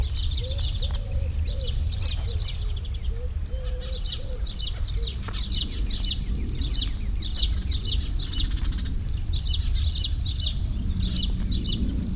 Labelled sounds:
Spanish Sparrow (Passer hispaniolensis)
- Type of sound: call
- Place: Peyia, Paphos, Cyprus
- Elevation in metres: 220
- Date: 2018-06-01 19:15